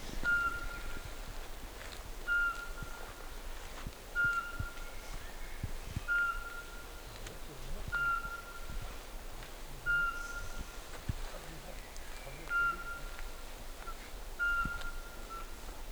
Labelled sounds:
Eurasian Pygmy Owl (Glaucidium passerinum)
- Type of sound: song